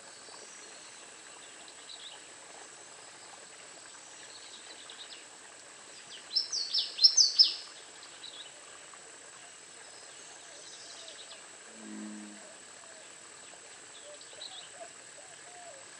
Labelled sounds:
Common Yellowthroat (Geothlypis trichas)
- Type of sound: song